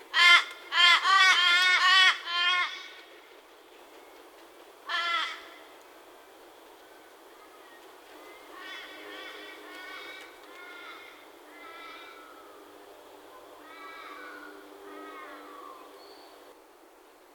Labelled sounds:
Australian Raven (Corvus coronoides)
- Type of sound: call